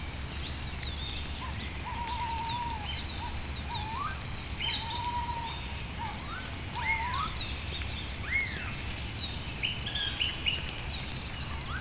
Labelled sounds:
Tawny Owl (Strix aluco)
- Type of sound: call
- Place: Gemeinde Röns (near Röns), Feldkirch, Vorarlberg, Austria
- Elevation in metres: 600
- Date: 2021-02-27 07:05
- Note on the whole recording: see also XC624893